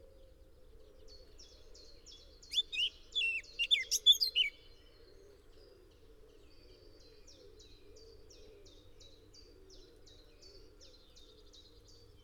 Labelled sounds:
Eurasian Blackcap (Sylvia atricapilla)
- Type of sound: song
- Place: Ryedale District (near Helperthorpe), North Yorkshire, England, United Kingdom
- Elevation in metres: 80
- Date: 2016-07-06 04:53